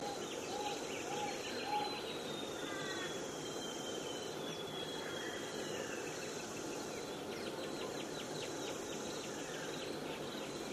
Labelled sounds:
Wonga Pigeon (Leucosarcia melanoleuca)
- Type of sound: song
- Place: Kobble Creek, Queensland, Australia
- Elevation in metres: 100
- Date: 2010-11-14 06:00
- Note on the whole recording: Taken from video captured with a Canon EOS 7D